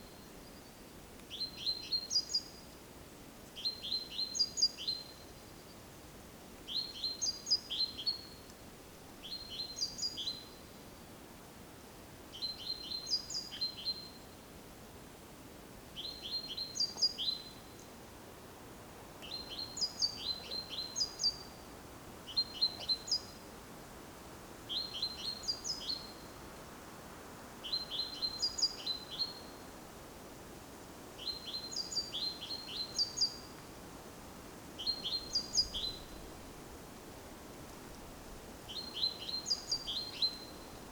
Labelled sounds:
Great Tit (Parus major)
- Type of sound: song